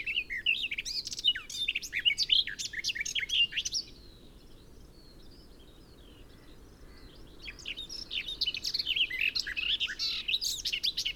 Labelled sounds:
Garden Warbler (Sylvia borin)
- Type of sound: song